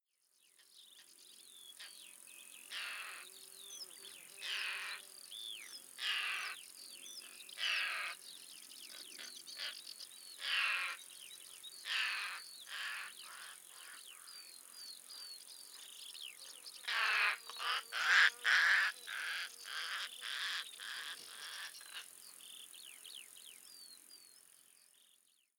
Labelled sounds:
European Roller (Coracias garrulus)
- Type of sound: call
- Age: adult
- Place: Karcag, Karcag District, Jász-Nagykun-Szolnok, Hungary
- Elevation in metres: 80
- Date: 2021-07-03 8:22